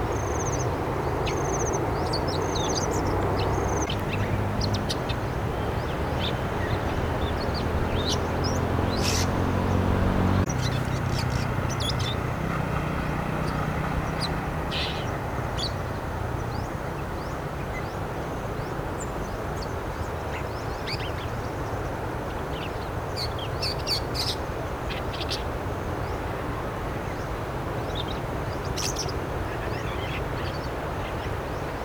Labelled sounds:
Burmese Shrike (Lanius collurioides)
- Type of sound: song